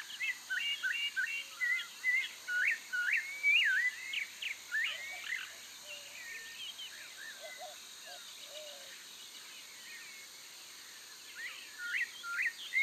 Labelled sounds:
Clay-colored Thrush (Turdus grayi)
- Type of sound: song